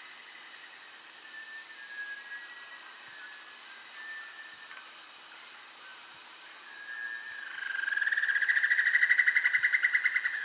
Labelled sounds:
Cinnamon-throated Woodcreeper (Dendrexetastes rufigula)
- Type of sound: song